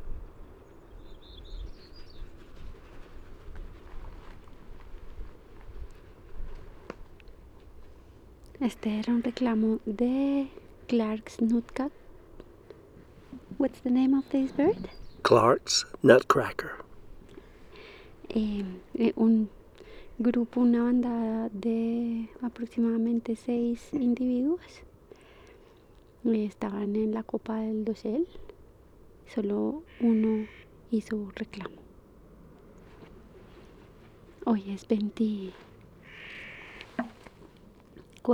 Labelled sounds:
Clark's Nutcracker (Nucifraga columbiana)
- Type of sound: call